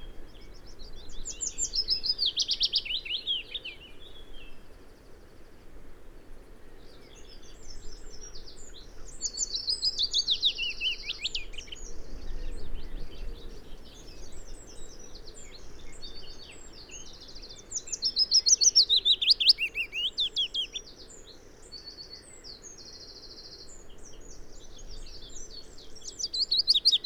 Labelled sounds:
Willow Warbler (Phylloscopus trochilus)
- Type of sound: song